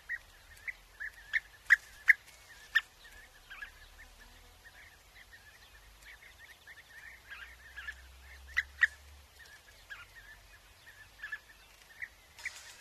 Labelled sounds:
European Bee-eater (Merops apiaster)